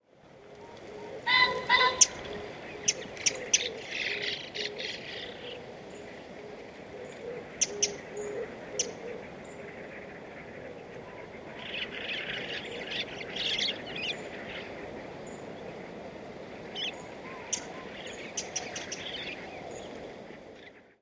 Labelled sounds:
Eurasian Wren (Troglodytes troglodytes)
- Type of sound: call
- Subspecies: dauricus
- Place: Muraviovka Park, Russian Federation
- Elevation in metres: 120
- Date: 2016-04-21 06:30